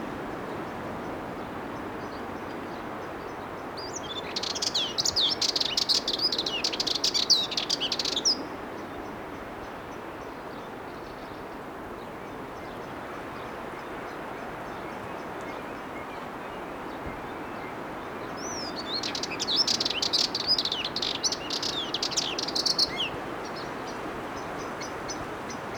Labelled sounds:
Sardinian Warbler (Curruca melanocephala)
- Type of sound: song